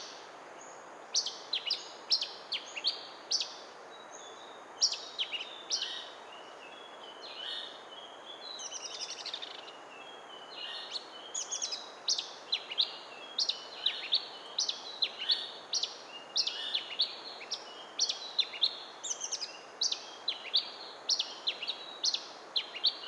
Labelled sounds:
Dusky Myzomela (Myzomela obscura)
- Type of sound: song